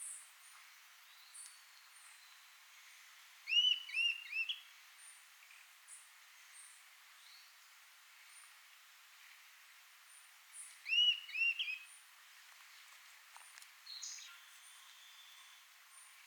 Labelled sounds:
Yungas Tyrannulet (Phyllomyias weedeni)